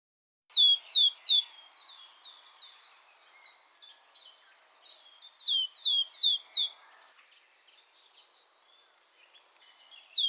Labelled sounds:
Willow Tit (Poecile montanus)
- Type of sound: song
- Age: adult
- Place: Kiesgr. Th., Thaining, Landsberg/Lech, Upper Bavaria, Bavaria, Germany
- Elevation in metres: 700
- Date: 2021-04-20 19:05
- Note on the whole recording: alternating evening song of two Willow Tits